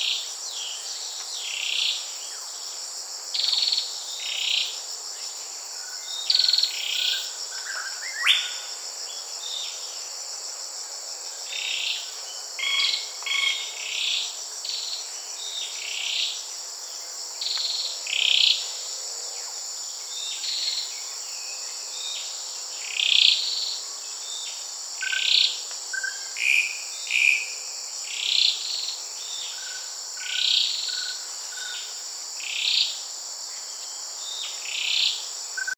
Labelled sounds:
Dark-necked Tailorbird (Orthotomus atrogularis)
- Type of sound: song